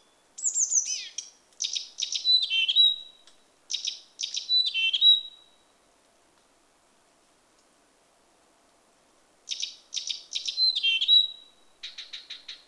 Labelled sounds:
Blyth's Reed Warbler (Acrocephalus dumetorum)